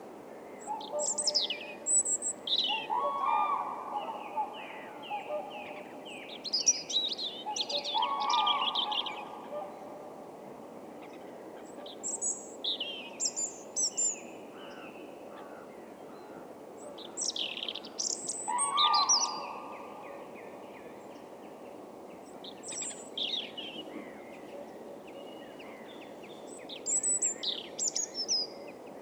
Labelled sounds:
European Robin (Erithacus rubecula)
- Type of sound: song
- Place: Yttertavle, Umeå, Västerbottens län, Sweden
- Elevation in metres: 10
- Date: 2017-05-04 07:00